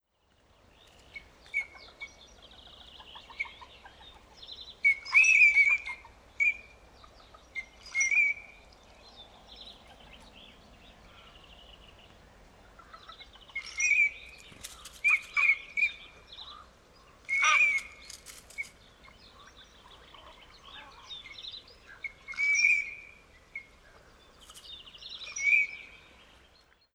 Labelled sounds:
Eurasian Teal (Anas crecca)
- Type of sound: call
- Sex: female, male
- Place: Fårskäret, Nordmaling Municipality, Västerbottens län, Sweden
- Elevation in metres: 0
- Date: 2021-04-24 06:00